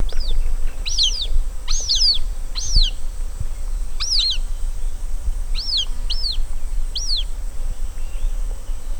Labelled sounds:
Malagasy Harrier (Circus macrosceles)
- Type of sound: call
- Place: Bemanevika, Bealanana District, Mahajanga Province, Madagascar
- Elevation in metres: 1600
- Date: 2020-12-03 10:30